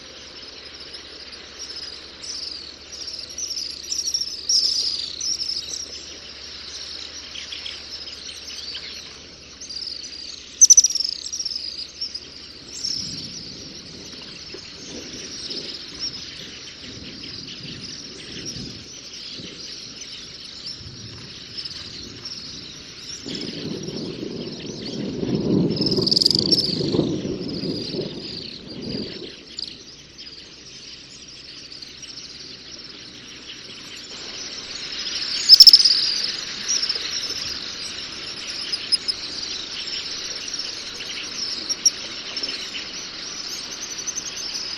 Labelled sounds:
Little Swift (Apus affinis)